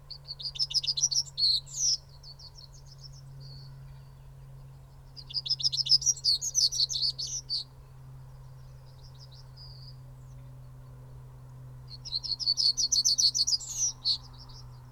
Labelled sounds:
Yellowhammer (Emberiza citrinella)
- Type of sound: song